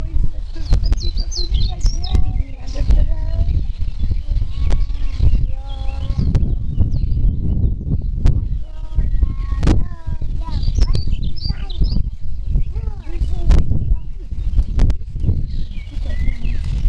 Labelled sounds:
European Pied Flycatcher (Ficedula hypoleuca)
- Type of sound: song
- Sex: male
- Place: Verkių seniūnija (near Vilnius), Vilniaus miesto savivaldybė, Vilnius County, Lithuania
- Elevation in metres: 110
- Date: 2014-05-25 12:30
- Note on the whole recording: Low pass filter at 7056 Hz